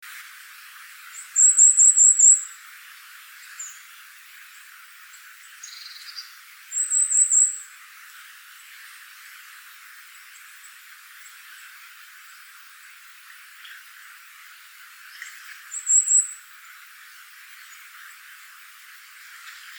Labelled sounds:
Goldcrest (Regulus regulus)
- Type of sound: call
- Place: Augsburg, Siebentischwald, east of past Behringer Hof, Germany
- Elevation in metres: 500
- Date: 2017-08-15 11:30